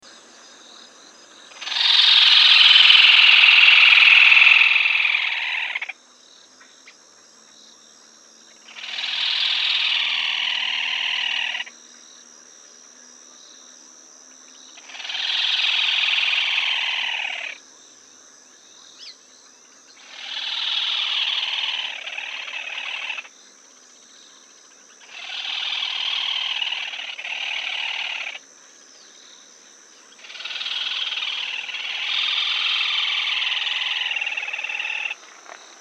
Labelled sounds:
White-throated Crake (Laterallus albigularis)
- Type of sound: song
- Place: Esquinas lodge, Piedras Blancas NP, Puntarenas, Costa Rica
- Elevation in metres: 260
- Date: 2016-12-12 15:08